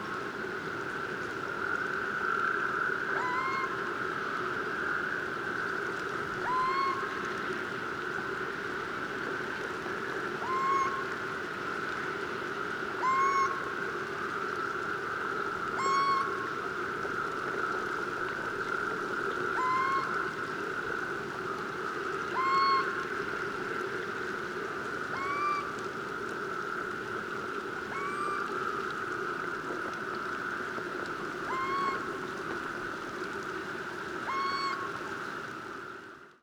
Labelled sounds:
Little Owl (Athene noctua)
- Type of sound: song